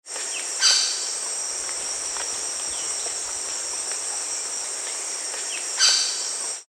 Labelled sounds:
Black-necked Red Cotinga (Phoenicircus nigricollis)
- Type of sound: call
- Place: Explornapo, Loreto, Peru
- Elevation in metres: 120
- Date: 2010-07-28 6:30